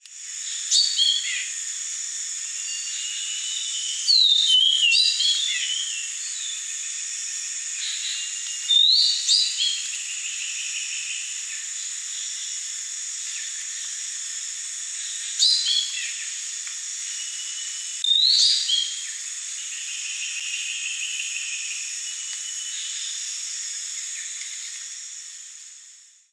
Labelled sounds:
Malayan Black-capped Babbler (Pellorneum nigrocapitatum)
- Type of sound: song, subsong
- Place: Johor, Panti Forest Reserve, Malaysia
- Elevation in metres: 10
- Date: 2014-01-18 09:00